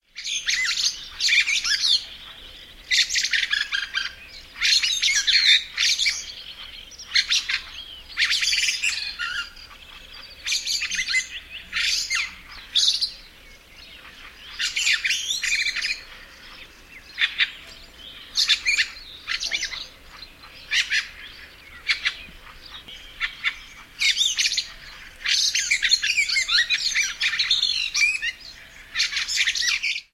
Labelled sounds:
Fieldfare (Turdus pilaris)
- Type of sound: song
- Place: Kassinsaari, Putkilahti, Jyväskylä, Finland
- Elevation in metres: 80
- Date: 2008-06-06 07:00